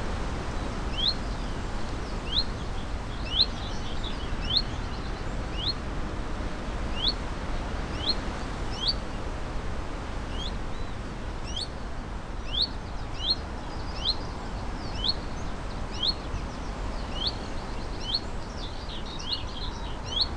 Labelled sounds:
Common Chiffchaff (Phylloscopus collybita)